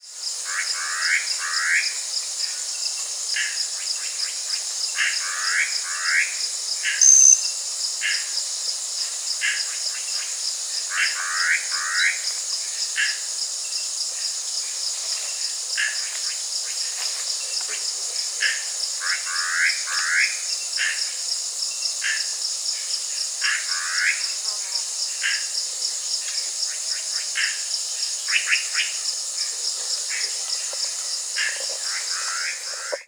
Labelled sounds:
Finsch's Rufous Thrush (Stizorhina finschi)
- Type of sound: call
- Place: Kakum NP (walkway), Ghana
- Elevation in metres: 220
- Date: 2016-03-20 17:00
- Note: Along small stream inside the tall forest. The bathing site of many passerines